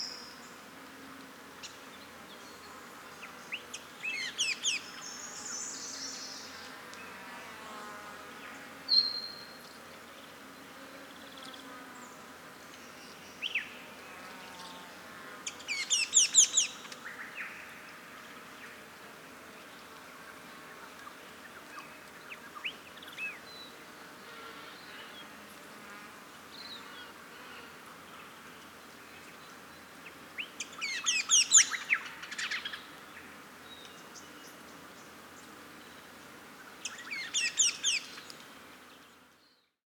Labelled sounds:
Strong-billed Honeyeater (Melithreptus validirostris)